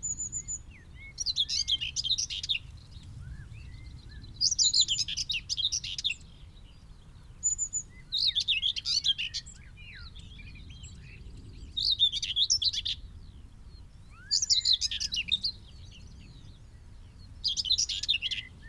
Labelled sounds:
Common Whitethroat (Curruca communis)
- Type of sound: song